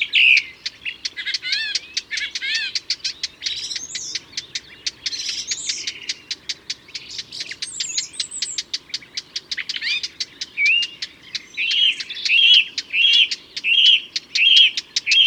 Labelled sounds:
Song Thrush (Turdus philomelos)
- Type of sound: song